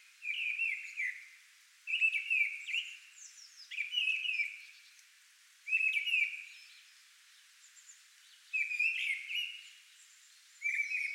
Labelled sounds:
Mistle Thrush (Turdus viscivorus)
- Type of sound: song